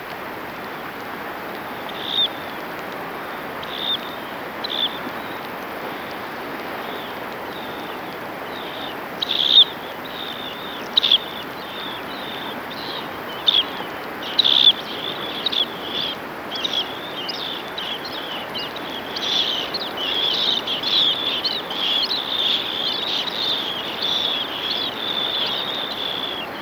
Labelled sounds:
Dunlin (Calidris alpina)
- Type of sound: flight call, nocturnal flight call
- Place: Ouessant, Finistère, Bretagne, France
- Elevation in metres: 30
- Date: 2020-08-18 01:00